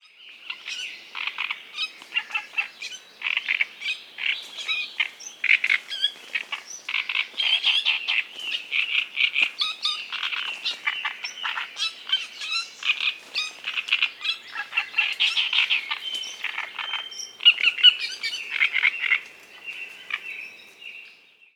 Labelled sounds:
Great Reed Warbler (Acrocephalus arundinaceus)
- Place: Gmina Wyry (near Tychy), Powiat mikołowski, śląskie, Poland
- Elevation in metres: 260
- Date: 2021-06-14 19:55
- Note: Mixed forest with small ponds, ME 66, Tascam DR-100 MK III